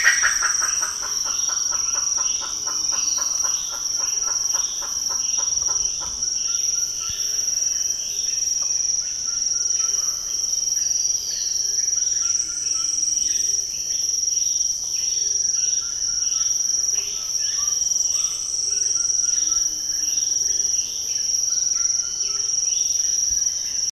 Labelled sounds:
Malayan Peacock-Pheasant (Polyplectron malacense)
- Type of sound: call